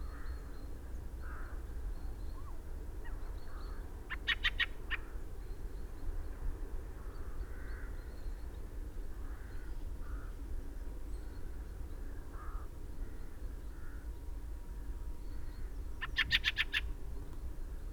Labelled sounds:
Fieldfare (Turdus pilaris)